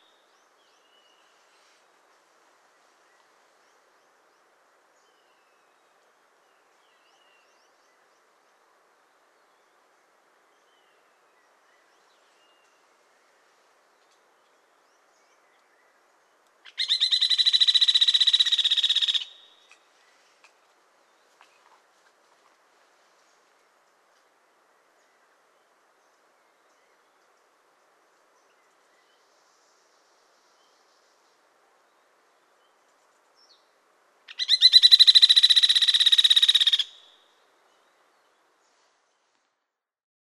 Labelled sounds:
Darjeeling Woodpecker (Dendrocopos darjellensis)
- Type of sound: call